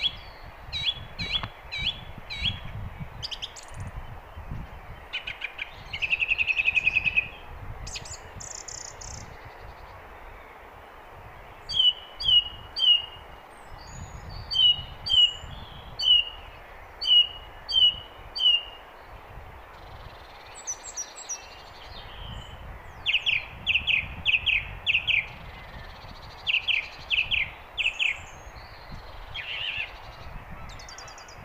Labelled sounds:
Song Thrush (Turdus philomelos)
- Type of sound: song